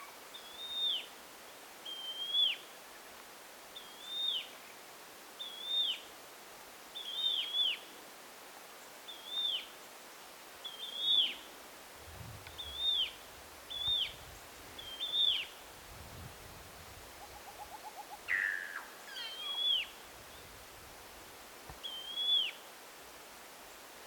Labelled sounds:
Solitary Cacique (Cacicus solitarius)
- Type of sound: song